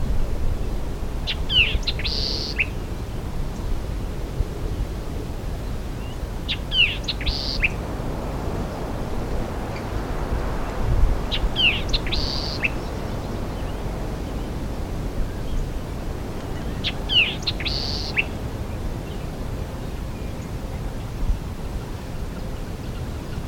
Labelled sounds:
White-eyed Vireo (Vireo griseus)
- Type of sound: song